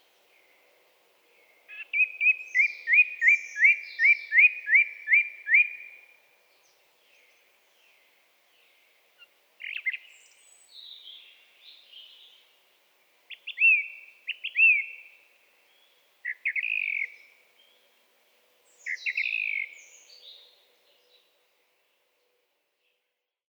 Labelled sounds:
Song Thrush (Turdus philomelos)
- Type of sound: song